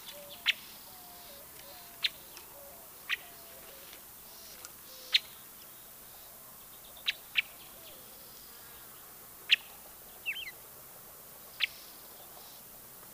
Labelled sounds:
Hepatic Tanager (Piranga hepatica)